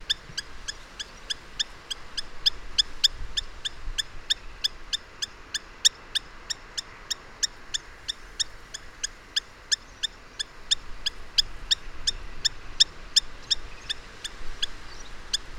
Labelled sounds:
Spur-winged Lapwing (Vanellus spinosus)
- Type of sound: alarm call
- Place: Hof HaCarmel, Haifa District, Israel
- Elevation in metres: 0
- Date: 2019-03-24 11:00